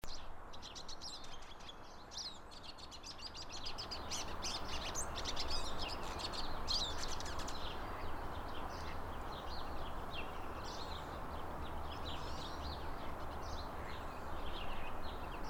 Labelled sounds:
Pine Siskin (Spinus pinus)
- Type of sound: song
- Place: Christmas Hill, Victoria, Vancouver Island, BC, Canada
- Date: 2013-04-30 10:05